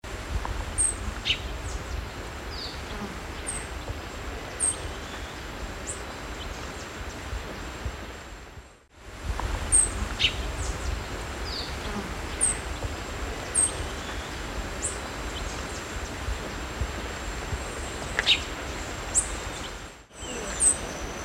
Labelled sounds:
Purple-crowned Fairy (Heliothryx barroti)
- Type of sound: begging call, call, begging calls, feeding calls
- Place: Esmeraldas: Río Canandé/Río de Graci: 2 km N Puerto Nuevo, Ecuador
- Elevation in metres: 400
- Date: 2003-03-23 10:30